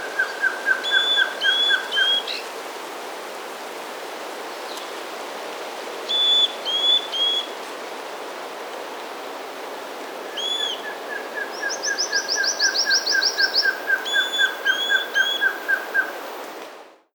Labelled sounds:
Southern Beardless Tyrannulet (Camptostoma obsoletum)
- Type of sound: song
- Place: Metropolitan Park, Panama city, Panama
- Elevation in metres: 100
- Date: 2019-01-25 09:30